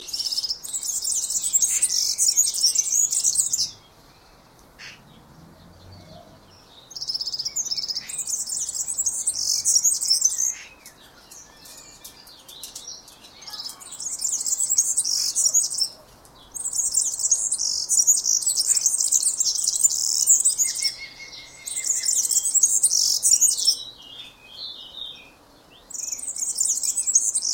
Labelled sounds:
European Serin (Serinus serinus)
- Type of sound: song
- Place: Poitiers, Vienne, Nouvelle-Aquitaine, France
- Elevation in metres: 110
- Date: 2019-04-21 12:00